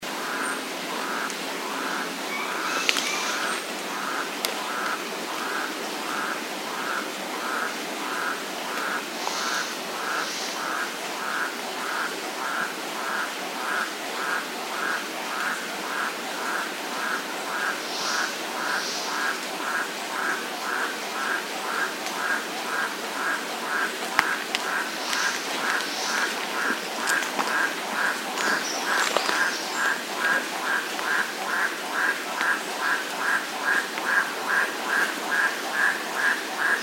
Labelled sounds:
Forbes's Forest Rail (Rallicula forbesi)
- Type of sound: song
- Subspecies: forbesi
- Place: Tari Valley, Southern Highlands Province, Papua New Guinea
- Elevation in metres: 2480
- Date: 2007-06-27 11:32
- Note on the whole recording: Response to playback. ID by Sam Woods